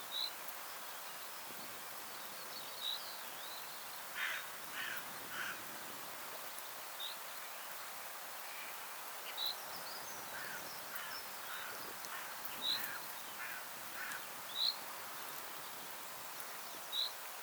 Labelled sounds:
Common Chaffinch (Fringilla coelebs)
- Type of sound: call, raincall
- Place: Villepreux, Yvelines, Île-de-France, France
- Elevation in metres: 80
- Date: 2020-03-20 06:30